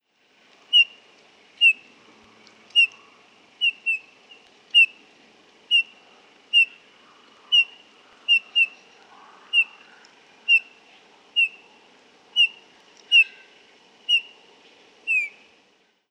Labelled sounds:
Eurasian Bullfinch (Pyrrhula pyrrhula)
- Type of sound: call
- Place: Baggböle, Umeå, Västerbottens län, Sweden
- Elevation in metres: 10
- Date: 2021-12-06 13:30